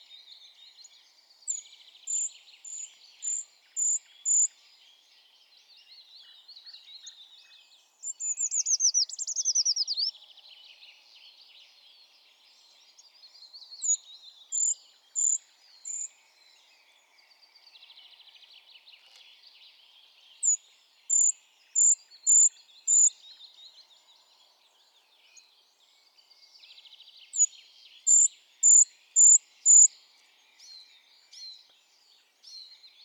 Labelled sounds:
Eurasian Treecreeper (Certhia familiaris)
- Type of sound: call, song
- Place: Lilla Homsjön, Borlänge, Dalarna, Sweden
- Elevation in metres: 110
- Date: 2020-05-21 03:29
- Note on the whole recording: Moving around in the trees at the edge of the forest